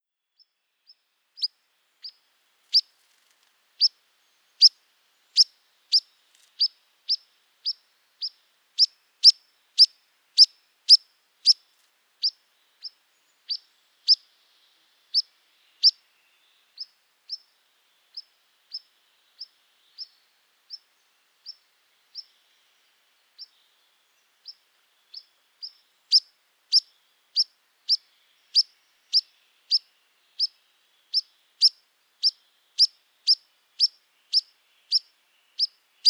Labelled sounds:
European Pied Flycatcher (Ficedula hypoleuca)
- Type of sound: alarm call
- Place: Palupõhja, Elva Parish, Tartu maakond, Estonia
- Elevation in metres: 50
- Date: 2021-06-16 09:00